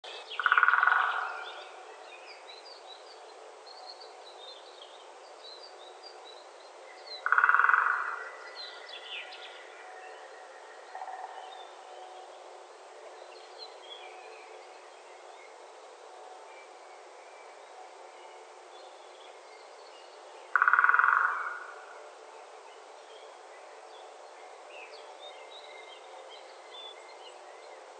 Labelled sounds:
Great Spotted Woodpecker (Dendrocopos major)
- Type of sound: alarm call, call, drumming
- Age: juvenile
- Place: Siebentischwald, Augsburg, Bavarian Swabia, Bavaria -rewe.tassi 1, Germany
- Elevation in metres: 500
- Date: 2016-03-20 09:00
- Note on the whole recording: in mixed forest -- sound was trapped -(habi-2-IN) ... Great Spotted Woodpecker: 2:09+4:56+6:10+9:06 is antagonistis call ----- 6:07 min. is Pulli calling .......and at 05:08 and between 17:11-17:16 min. are to hear 'soft calls' [of interacting between 2 birds!!?... these are most probably of adults ..and not Pulli calling] --- Eurasian Siskin is to hear from: 14:07-18:20 min. {...and before also well}